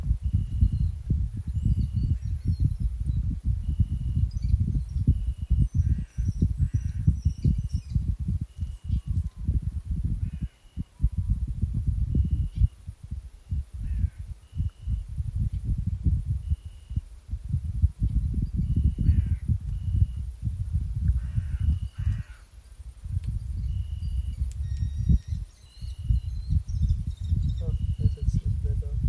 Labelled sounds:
Red-footed Falcon (Falco vespertinus)
- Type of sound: call
- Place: Illmitz, Neusiedl am See District, Burgenland, Austria
- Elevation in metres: 120
- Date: 2023-09-06 09:00